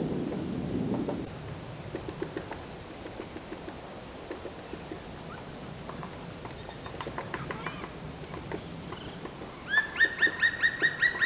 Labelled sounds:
Black Woodpecker (Dryocopus martius)